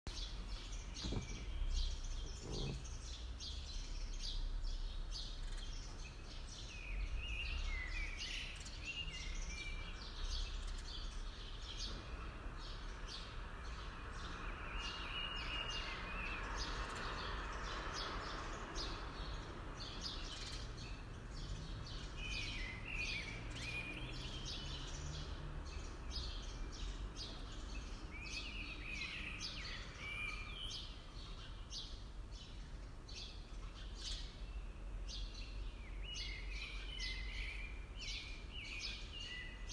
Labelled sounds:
Common Blackbird (Turdus merula)
- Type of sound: song
- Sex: male
- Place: Sevilla, Sevilla, Andalucía, Spain
- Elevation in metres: 10
- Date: 2020-04-01 07:30